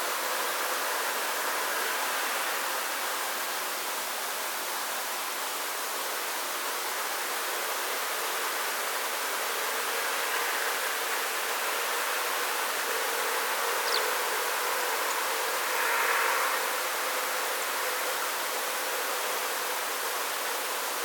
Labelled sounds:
Eurasian Skylark (Alauda arvensis)
- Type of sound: nocturnal flight call